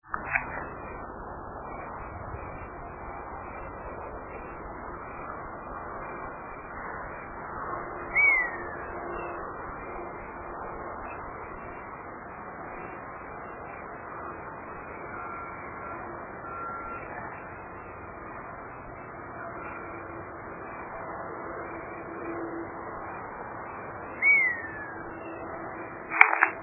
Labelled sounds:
Grey Hawk (Buteo plagiatus)
- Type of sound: song
- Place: Bahía de Banderas, Nayarit, Mexico
- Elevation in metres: 20
- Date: 2010-11-23 11:30